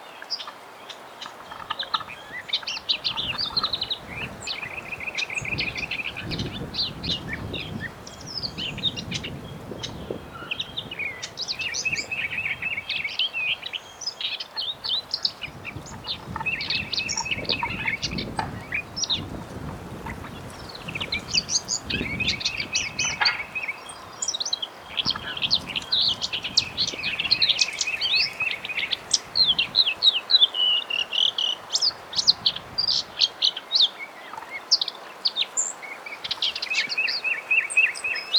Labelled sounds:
Marsh Warbler (Acrocephalus palustris)
- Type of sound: song
- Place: Klerksdorp, Southern DC, North West, South Africa
- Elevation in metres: 1400
- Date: 2019-03-06 07:30
- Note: Bird calling from thick shrub